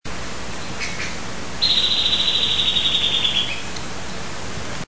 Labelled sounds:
Ceara Woodcreeper (Xiphorhynchus atlanticus)
- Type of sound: song
- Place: Serra de Baturité, Ceará, Brazil
- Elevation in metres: 800
- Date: 2006-09-03